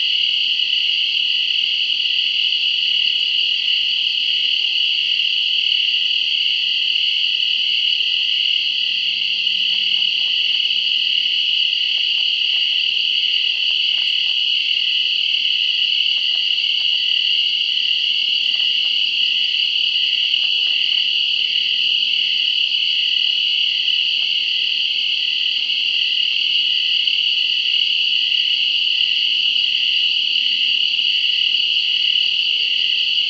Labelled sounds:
Great Horned Owl (Bubo virginianus)
- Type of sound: call